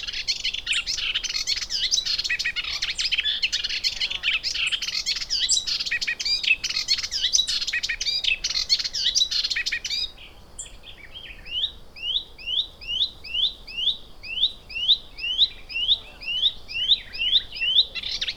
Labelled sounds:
Melodious Warbler (Hippolais polyglotta)
- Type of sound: song